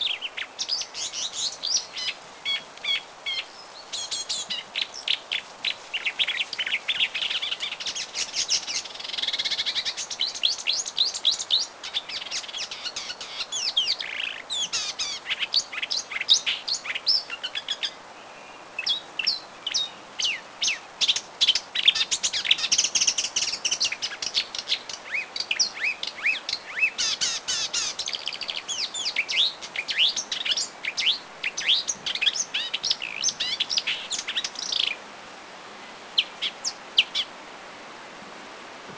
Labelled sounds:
Marsh Warbler (Acrocephalus palustris)
- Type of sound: song